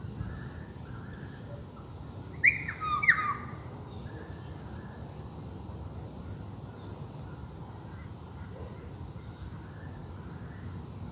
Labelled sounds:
Pied Currawong (Strepera graculina)
- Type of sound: call
- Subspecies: graculina
- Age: adult
- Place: Chermside Hills Reserve (near Chermside West), Brisbane City, Queensland, Australia
- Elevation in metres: 40
- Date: 2020-08-04 16:32
- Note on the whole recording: single bird calling, but four birds gathered in the same tree; possibly a pre-roosting call - dusk was approaching and currawongs were assembling together for roosting